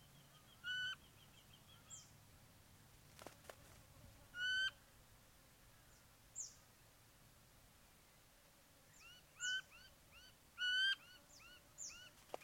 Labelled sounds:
Singing Honeyeater (Gavicalis virescens)
- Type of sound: call